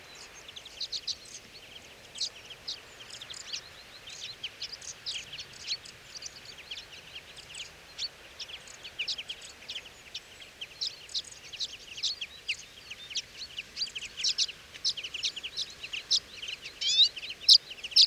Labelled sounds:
Lesser Redpoll (Acanthis cabaret)
- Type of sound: flight call
- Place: Héliport CROSS Gris Nez (near Audinghen), Pas-de-Calais, Hauts-de-France, France
- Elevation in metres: 50
- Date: 2022-10-31 09:00